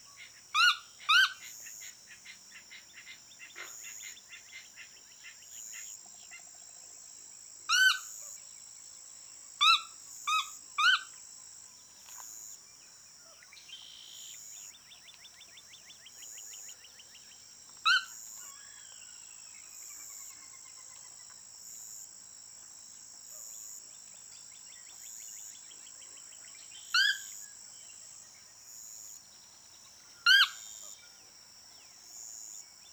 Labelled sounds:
Sora (Porzana carolina)
- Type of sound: call